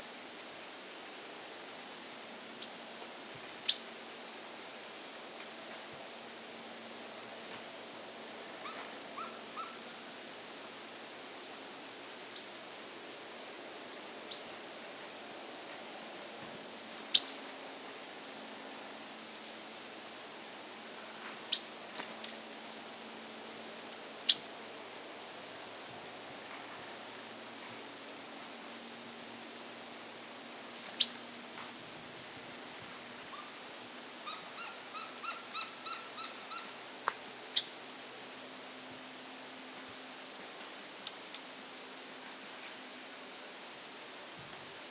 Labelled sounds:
Audubon's Warbler (Setophaga auduboni)
- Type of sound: call
- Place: Bill Williams River NWR, Arizona, United States
- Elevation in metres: 140
- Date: 2015-01-05 10:30
- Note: Natural vocalization of a male calling from a Tamarix tree in the middle of cottonwood/willow riparian area. Recording amplified